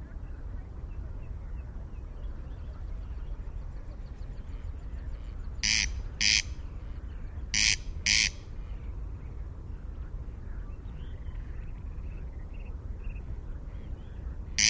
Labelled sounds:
Corn Crake (Crex crex)
- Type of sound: song